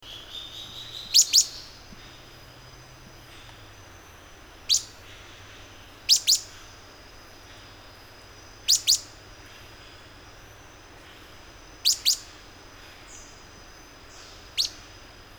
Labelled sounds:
Spot-backed Antbird (Hylophylax naevius)
- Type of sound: call
- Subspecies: theresae
- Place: Mirador de Lumbaqui, Sucumbios, Ecuador
- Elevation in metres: 870
- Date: 2011-07-26 08:20
- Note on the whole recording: natural vocalization; from a bird that was seemingly alarmed by my presence, I may have been near a nest